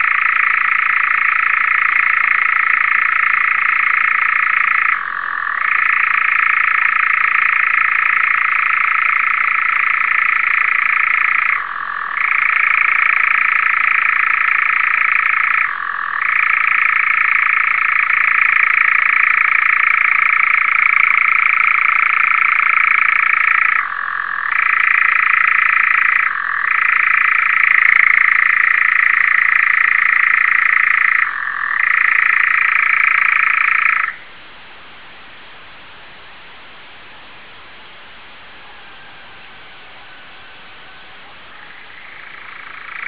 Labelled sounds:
European Nightjar (Caprimulgus europaeus)
- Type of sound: song